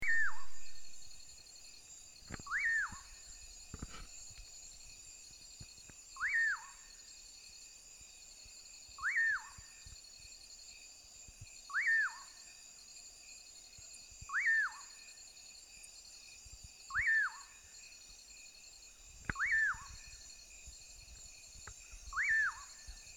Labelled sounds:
Pauraque (Nyctidromus albicollis)
- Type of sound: song
- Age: adult
- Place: Foz do Iguaçu, Paraná, Brazil
- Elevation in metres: 220
- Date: 2020-09-22 20:52